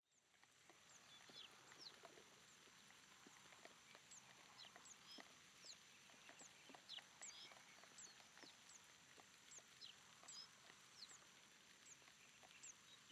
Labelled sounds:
Common Reed Bunting (Emberiza schoeniclus)
- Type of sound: song
- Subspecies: witherbyi
- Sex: male
- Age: adult
- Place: Montsià (near Amposta), Tarragona, Catalunya, Spain
- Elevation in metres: 0
- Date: 2021-06-17 09:30